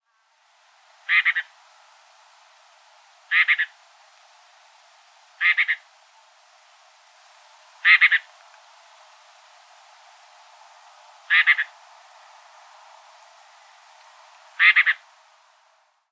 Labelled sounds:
Cape Robin-Chat (Cossypha caffra)
- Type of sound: call
- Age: adult
- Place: City of Matlosana (near Klerksdorp), Southern DC, North West, South Africa
- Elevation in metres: 1300
- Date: 2021-04-25 16:00
- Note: Bird making typical late afternoon/evening call ib suburbia